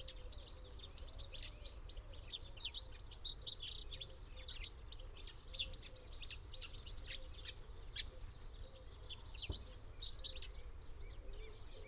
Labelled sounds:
Dunnock (Prunella modularis)
- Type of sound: song